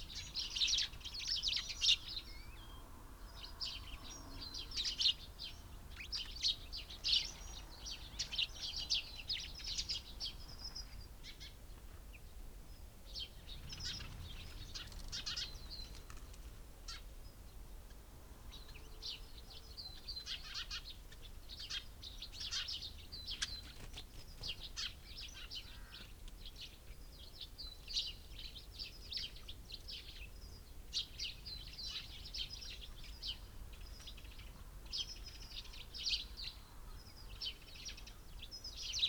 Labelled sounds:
Eurasian Tree Sparrow (Passer montanus)
- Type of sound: call